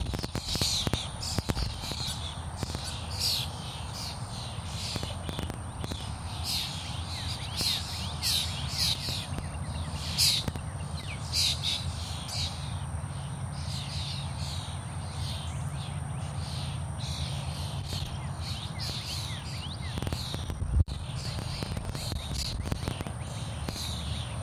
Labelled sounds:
Common Starling (Sturnus vulgaris)
- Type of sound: begging call